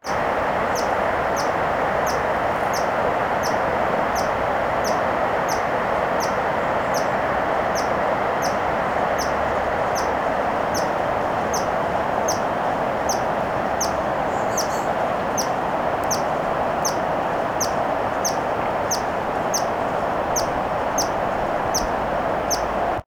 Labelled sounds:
Blue-throated Mountaingem (Lampornis clemenciae)
- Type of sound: call
- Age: adult
- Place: Localidad Cuarto Dínamo, Mexico
- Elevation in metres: 3100
- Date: 2024-02-11 09:30